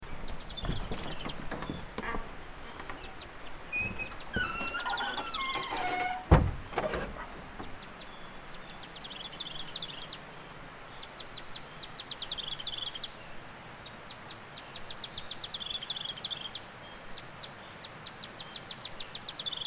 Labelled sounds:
Buff-winged Cinclodes (Cinclodes fuscus)
- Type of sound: song
- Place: Valle Challhuaco, Bariloche (PN Nahuel Huapi), Río Negro, Argentina
- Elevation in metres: 1500
- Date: 2012-11-12 00:00
- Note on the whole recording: López-Lanús (2019) Lenga Cinclodes. BLL360/30 (CPT)